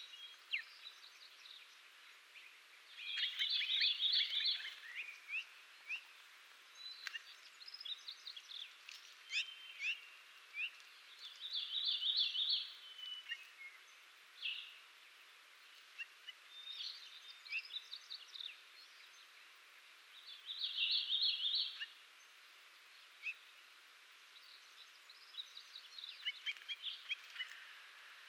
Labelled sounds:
Hepatic Tanager (Piranga hepatica)
- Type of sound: call